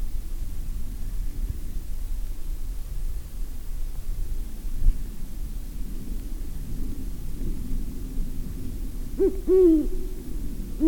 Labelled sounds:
Great Horned Owl (Bubo virginianus)
- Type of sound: song